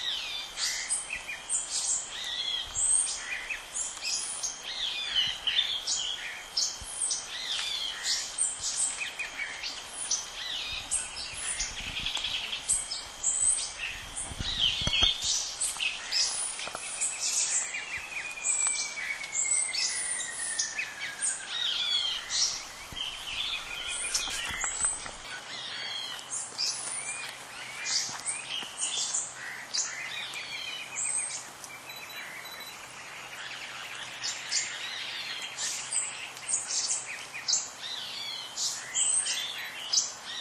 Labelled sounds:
Violaceous Euphonia (Euphonia violacea)
- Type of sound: song